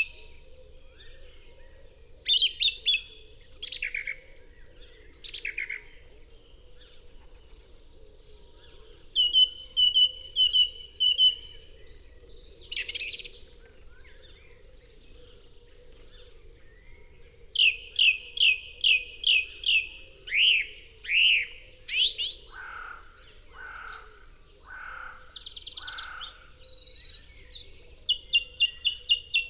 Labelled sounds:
Song Thrush (Turdus philomelos)